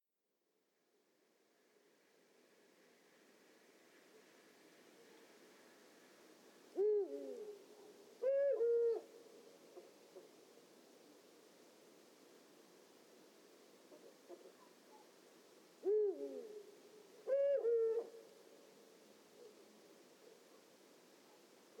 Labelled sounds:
Eurasian Eagle-Owl (Bubo bubo)
- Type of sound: song
- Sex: female, male
- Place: El Baix Camp (near Riudecols), Tarragona, Catalonia, Spain
- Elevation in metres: 340
- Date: 2020-01-06 03:00